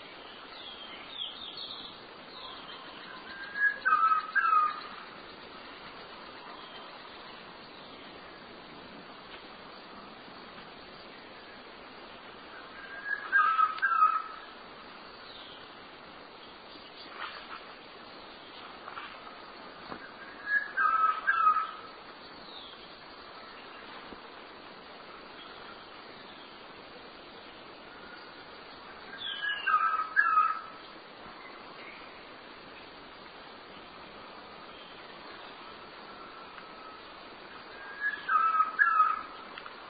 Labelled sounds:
Chestnut-crowned Antpitta (Grallaria ruficapilla)
- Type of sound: song